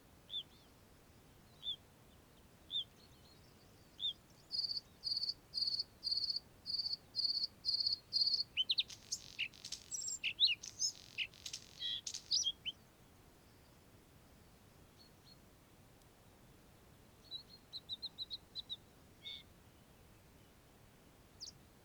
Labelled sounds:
Bluethroat (Luscinia svecica)
- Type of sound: song